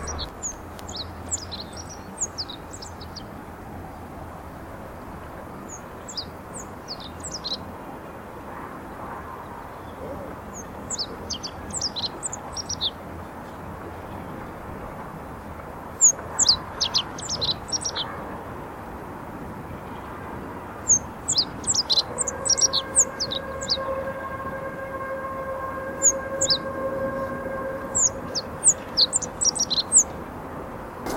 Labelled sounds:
Godlewski's Bunting (Emberiza godlewskii)
- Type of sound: song